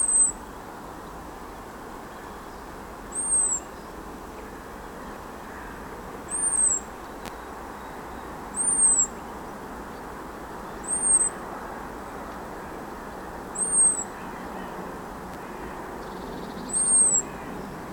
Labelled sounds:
European Robin (Erithacus rubecula)
- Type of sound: alarm call